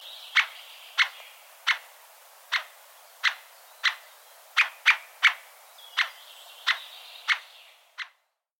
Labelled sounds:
Eurasian Three-toed Woodpecker (Picoides tridactylus)
- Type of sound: alarm call
- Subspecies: alpinus
- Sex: female
- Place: Habkern, Interlaken District, Canton of Bern, Switzerland
- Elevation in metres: 1300
- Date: 2016-06-27 09:35